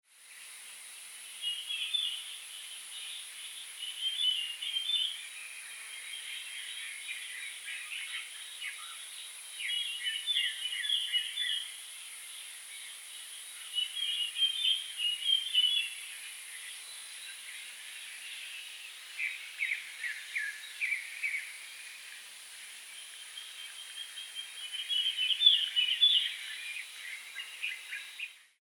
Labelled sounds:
Archer's Ground Robin (Cossypha archeri)
- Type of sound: song
- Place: Ruhija, Bwindi Impenetrable Forest, Kisoro, Western Region, Uganda
- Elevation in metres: 2400
- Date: 2015-02-26 08:50